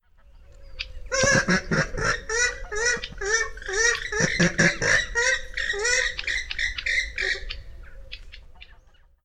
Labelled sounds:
Western Swamphen (Porphyrio porphyrio)
- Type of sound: call
- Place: Estany d'Ivars-Vilasana, El Pla d'Urgell, Catalunya, Spain
- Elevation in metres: 240
- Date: 2020-01-04 10:30